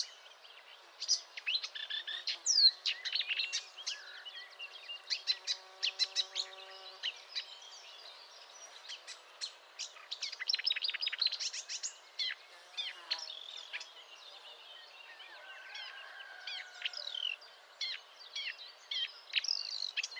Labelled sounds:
Marsh Warbler (Acrocephalus palustris)
- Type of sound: song